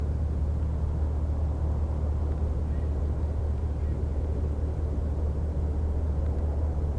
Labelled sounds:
Grey Heron (Ardea cinerea)
- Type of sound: nocturnal flight call
- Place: Ferrol (cerca de Narón), A Coruña, Galicia, Spain
- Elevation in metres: 10
- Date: 2021-09-09 04:00